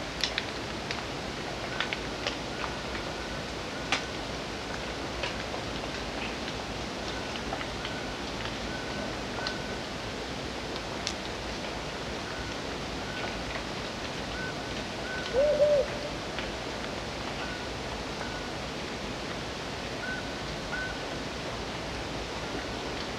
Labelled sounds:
Himalayan Owl (Strix nivicolum)
- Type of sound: song